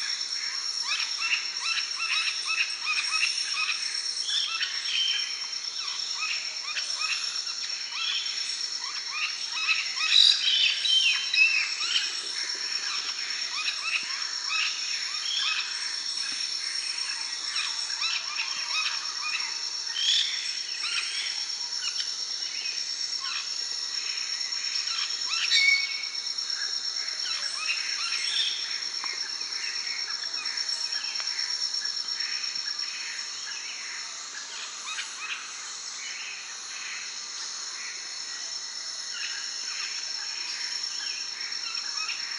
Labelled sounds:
White-bellied Parrot (Pionites leucogaster)
- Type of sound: call